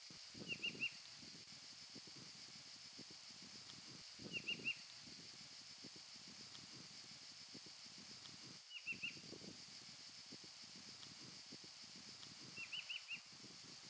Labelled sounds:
Eurasian Golden Oriole (Oriolus oriolus)
- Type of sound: begging call
- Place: El Baix Camp (near Vilanova d'Escornalbou), Tarragona, Catalunya, Spain
- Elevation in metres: 220
- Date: 2016-09-12 19:00